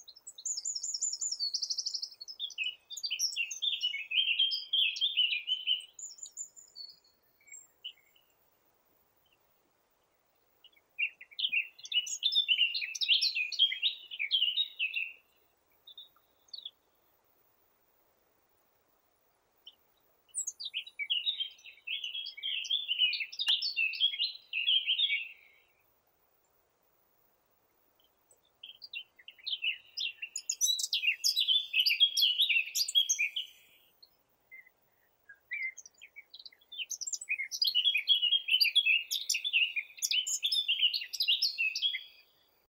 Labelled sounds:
Eurasian Blackcap (Sylvia atricapilla)
- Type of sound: song